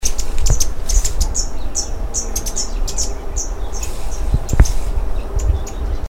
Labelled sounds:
Black Inca (Coeligena prunellei)
- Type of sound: song
- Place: Soata (Reserva de Aves para Amazilia castaneiventris y Macroagelaius), Colombia
- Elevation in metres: 2000
- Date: 2012-02-08 06:35